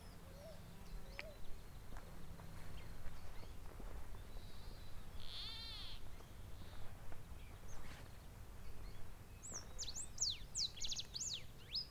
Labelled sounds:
Ringed Warbling Finch (Microspingus torquatus)
- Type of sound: song